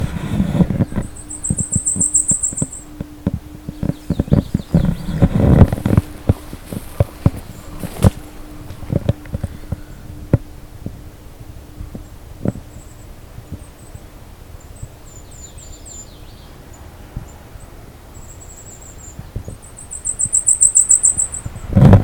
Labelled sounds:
Blackpoll Warbler (Setophaga striata)
- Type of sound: song
- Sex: male
- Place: Seal Island, Yarmouth County, Nova Scotia, Canada
- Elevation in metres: 10
- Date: 2016-06-05 07:50
- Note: Recorded on Seal Island. BAPb